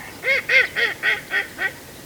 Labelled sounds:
Mallard (Anas platyrhynchos)
- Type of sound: call
- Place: Landkreis Vorpommern-Greifswald (near Bugewitz), Mecklenburg-Vorpommern, Germany
- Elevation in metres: 0
- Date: 2020-12-06 10:00
- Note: Bird residents in the reed of a small marina. MP3: 320kBps; Tascam DR-100MkIII + 40cm Parabola